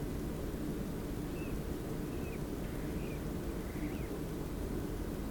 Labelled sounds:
Water Rail (Rallus aquaticus)
- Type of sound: nocturnal flight call
- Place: Uppsala, Uppsala, Uppsala län, Sweden
- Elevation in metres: 30
- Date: 2022-06-29 01:22
- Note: Nocmig in subrban Uppsala with Telinga mono and Zoom F2. Unedited. I was thinking Ringed plover or something similar?